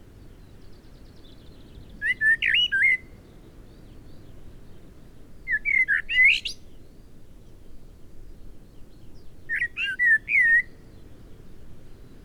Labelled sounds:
Common Blackbird (Turdus merula)
- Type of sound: song